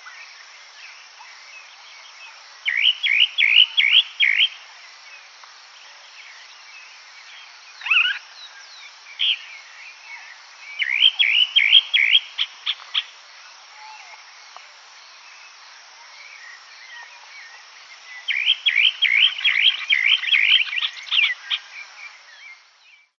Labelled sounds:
Chalk-browed Mockingbird (Mimus saturninus)
- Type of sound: song